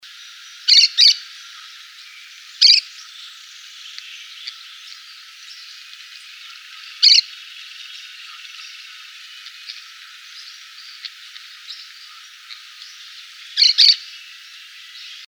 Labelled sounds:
Orange-chinned Parakeet (Brotogeris jugularis)
- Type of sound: call
- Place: Predio San Miguel - Elías, Huila, Colombia
- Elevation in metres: 1300
- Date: 2022-01-08 03:30